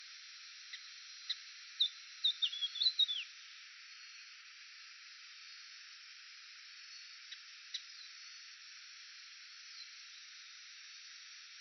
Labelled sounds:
Livingstone's Flycatcher (Erythrocercus livingstonei)
- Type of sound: call, song
- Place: Mbatamila, Mecula, Niassa, Mozambique
- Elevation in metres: 460
- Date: 2016-12-07 11:56
- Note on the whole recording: Also in the background near the end of the cut is a frog (Phrynobatrachus natalensis)